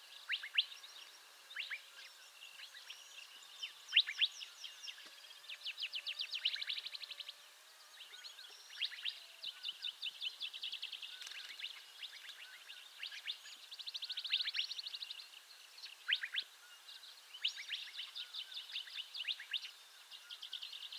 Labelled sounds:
Curve-billed Thrasher (Toxostoma curvirostre)
- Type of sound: call